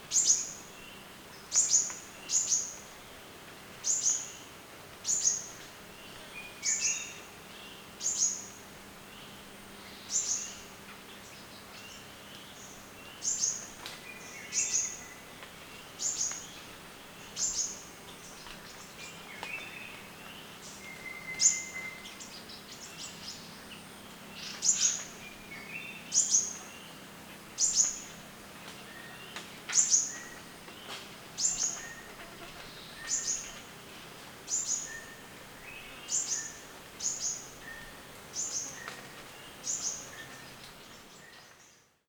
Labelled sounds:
Crimson Sunbird (Aethopyga siparaja)